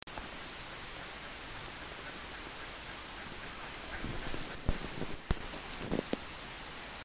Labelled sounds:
Andean Guan (Penelope montagnii)
- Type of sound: call
- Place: La Aurora, Galan, Yariguies, Santander, Colombia
- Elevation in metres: 2700